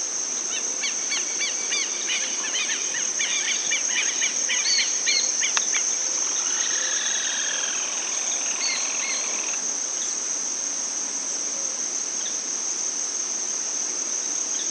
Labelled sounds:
Rufous-sided Crake (Laterallus melanophaius)
- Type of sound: duet